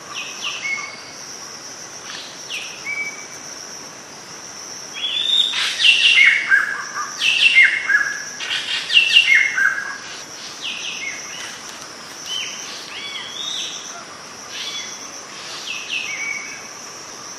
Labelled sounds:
Lesser Racket-tailed Drongo (Dicrurus remifer)
- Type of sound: alarm call
- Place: Ghodaghodi Lake Area, Community forest Magi, Nepal
- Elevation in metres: 250
- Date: 2015-07-22 20:00
- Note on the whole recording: Drongo's disturbing Brown Wood Owl. edited